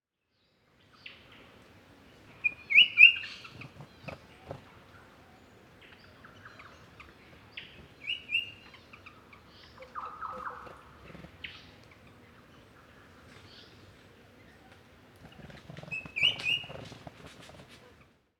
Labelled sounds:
White-browed Robin (Poecilodryas superciliosa)
- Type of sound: song
- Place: Coen River, Oyala Thumotang National Park, Queensland, Australia
- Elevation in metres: 80
- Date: 2018-08-30 08:00
- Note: Whistled song along with soft chattering